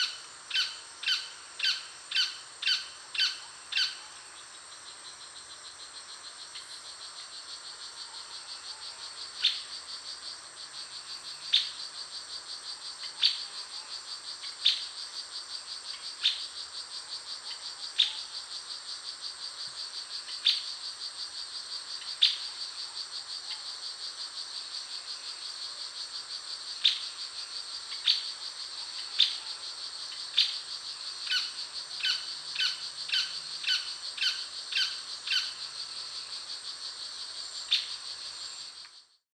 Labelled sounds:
Ochre-bellied Flycatcher (Mionectes oleagineus)
- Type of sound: song